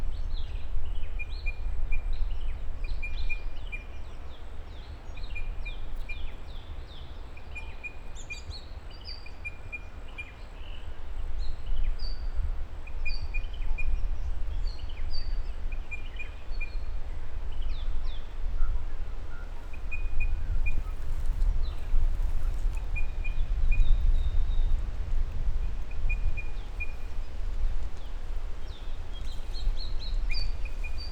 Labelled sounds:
Green Rosella (Platycercus caledonicus)
- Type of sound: call
- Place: North Bruny, Kingborough Council, Tasmania, Australia
- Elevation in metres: 110
- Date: 2023-09-19 11:00